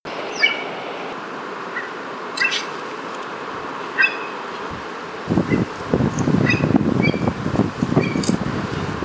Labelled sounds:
Brazilian Merganser (Mergus octosetaceus)
- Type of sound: call
- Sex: male
- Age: adult
- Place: Alto Paraíso de Goiás, Alto Paraíso de Goiás, Goiás, Brazil
- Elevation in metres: 1200
- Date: 2021-06-24 9:41